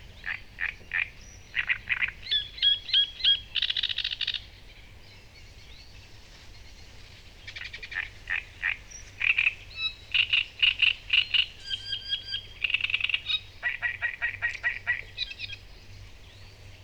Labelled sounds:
Great Reed Warbler (Acrocephalus arundinaceus)
- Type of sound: song